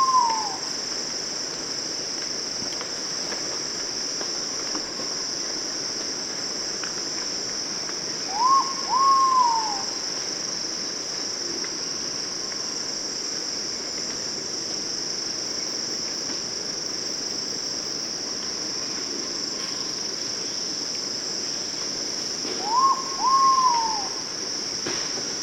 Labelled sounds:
Ivory-breasted Pitta (Pitta maxima)
- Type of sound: song